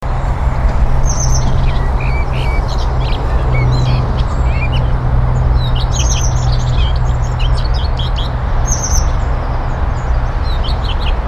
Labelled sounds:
Eurasian Blackcap (Sylvia atricapilla)
- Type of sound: song
- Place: Szczecin, West Pomerania, Poland
- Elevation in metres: 20
- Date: 2014-04-16 07:30
- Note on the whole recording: the song of Blackcap was very like to Blackbird's song